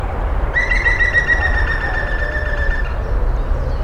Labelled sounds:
European Green Woodpecker (Picus viridis)
- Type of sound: song
- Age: adult
- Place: Sury-le-Comtal, Loire, Auvergne-Rhône-Alpes, France
- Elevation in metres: 380
- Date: 2021-02-24 06:30